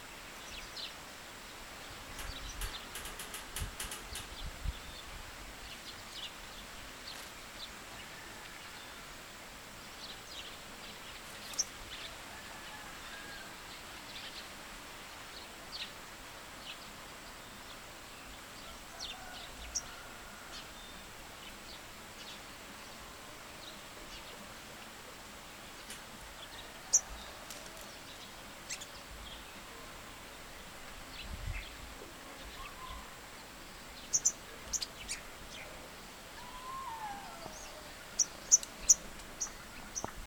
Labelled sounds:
Olive-backed Sunbird (Cinnyris jugularis)
- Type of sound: cals